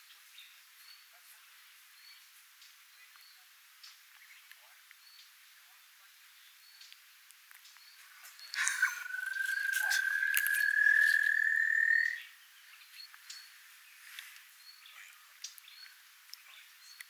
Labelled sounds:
Scaly-throated Honeyguide (Indicator variegatus)
- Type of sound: call